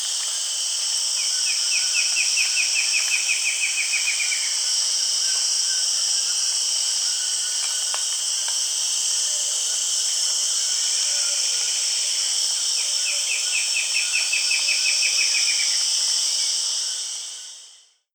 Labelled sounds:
Moustached Antwren (Myrmotherula ignota)
- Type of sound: song
- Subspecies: obscura
- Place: Sani Lodge, Sucumbíos, Ecuador
- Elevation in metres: 240
- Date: 2019-06-02 17:00